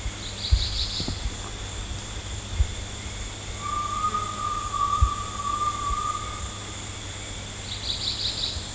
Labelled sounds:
Rufous-bellied Euphonia (Euphonia rufiventris)
- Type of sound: call
- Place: Cocha Cashu Biological Station, Manu National Park, Peru
- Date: 2001-09-18